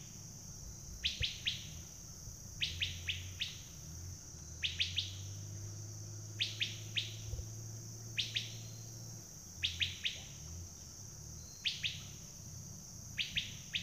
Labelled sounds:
Wood Thrush (Hylocichla mustelina)
- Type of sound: call